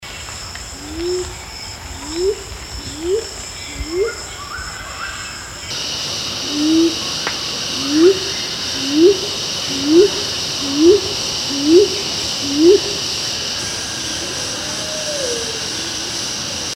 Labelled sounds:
Superb Fruit Dove (Ptilinopus superbus)
- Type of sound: call, song
- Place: Varirata National Park, National Capital District, Papua New Guinea
- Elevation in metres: 750
- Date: 2007-01-01
- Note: Not seen. Extracts from 3 recordings: 30.12.2006, 07:15 hrs (Ref.: B 245-249, -265); 01.01.2007, ca. 09:30 hrs (Ref.: A 59-69); 01.01.2007, ca. 09:30 hrs (Ref.: A 75-80)